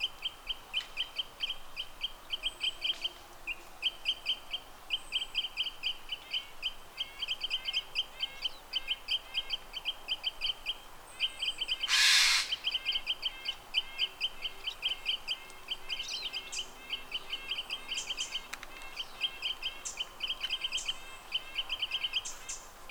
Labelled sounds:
Steller's Jay (Cyanocitta stelleri)
- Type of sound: call